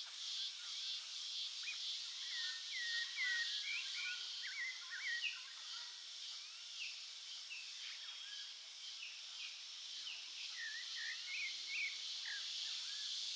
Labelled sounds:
Pale-breasted Thrush (Turdus leucomelas)